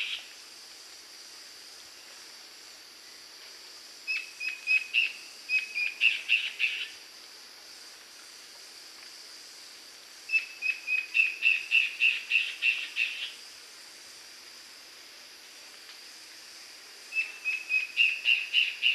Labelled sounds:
Yellow-breasted Warbling Antbird (Hypocnemis subflava)